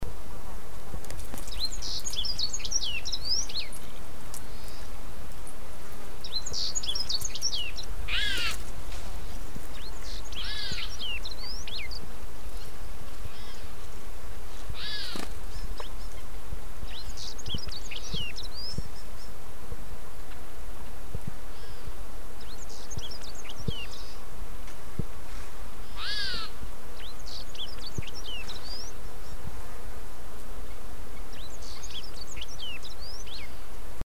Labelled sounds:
Baird's Junco (Junco bairdi)
- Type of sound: song
- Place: Sierra Los Pinos above San Antonio de la Sierra, Baja Sur, Mexico
- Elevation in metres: 1600
- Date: 2007-03-20 11:15
- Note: GPS 23° 36.210’ 109° 55.556’